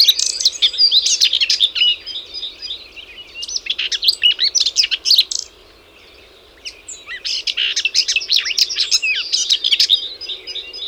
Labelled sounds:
Common Whitethroat (Curruca communis)
- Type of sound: song